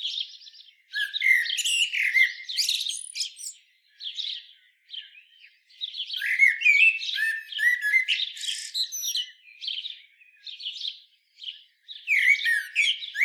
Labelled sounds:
Common Blackbird (Turdus merula)
- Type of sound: song